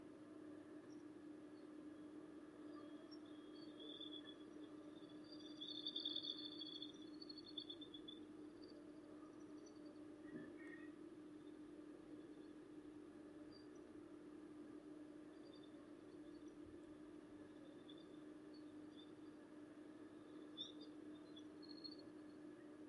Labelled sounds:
Alpine Swift (Tachymarptis melba)
- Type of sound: flight call
- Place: Plaça Vila VNG - Catalunya, Spain
- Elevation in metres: 20
- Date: 2020-03-29 08:00